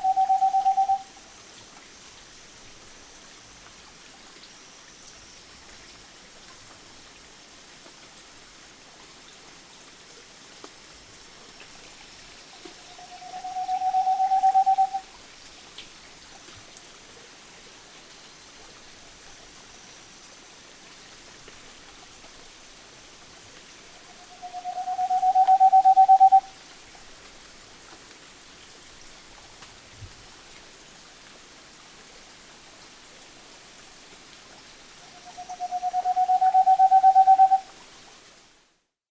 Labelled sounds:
Moustached Antpitta (Grallaria alleni)
- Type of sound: song